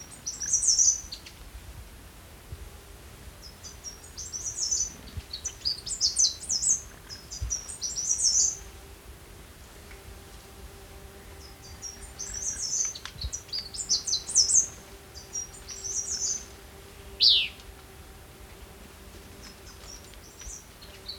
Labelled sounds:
White-lored Warbler (Myiothlypis conspicillata)